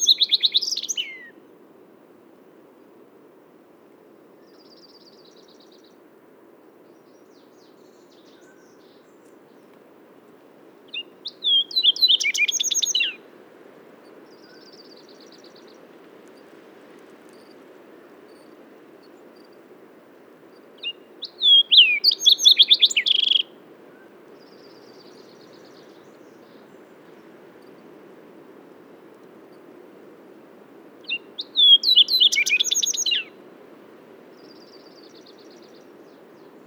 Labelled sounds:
Thick-billed Fox Sparrow (Passerella megarhyncha)
- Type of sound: song